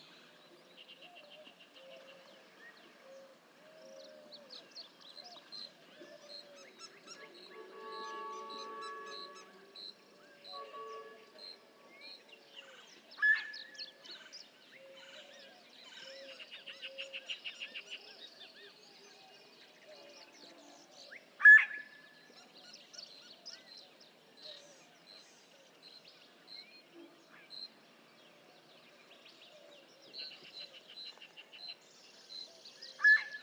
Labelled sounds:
Elegant Quail (Callipepla douglasii)